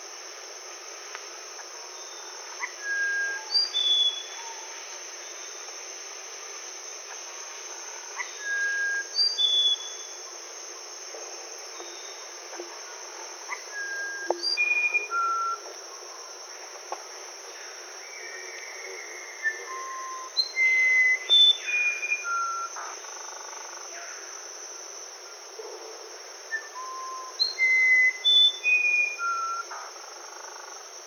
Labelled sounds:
Musician Wren (Cyphorhinus arada)
- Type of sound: song